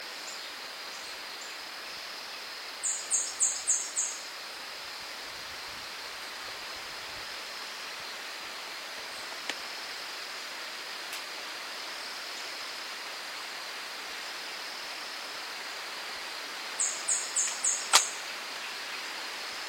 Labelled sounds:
Black-fronted Flowerpecker (Dicaeum igniferum)
- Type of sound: song
- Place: Hutan Nostalgia, Alor Island, Indonesia
- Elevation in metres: 40
- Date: 2012-08-08 08:00